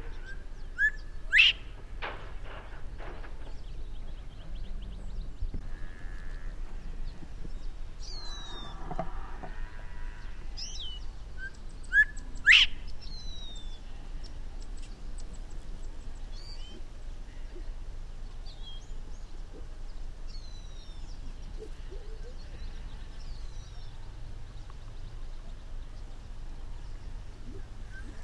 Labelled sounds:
Northern Bobwhite (Colinus virginianus)
- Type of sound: song